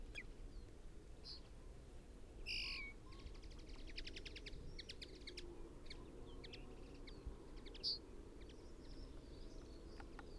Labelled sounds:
Common Linnet (Linaria cannabina)
- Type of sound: call, flight call
- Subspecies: cannabina
- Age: adult
- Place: Ryedale District, (near West Lutton), North Yorkshire, England, United Kingdom
- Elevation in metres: 100
- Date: 2021-04-18 05:52
- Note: Linnet call ... dpa 4060s in parabolic to MxPre3 ... not edited ... background noise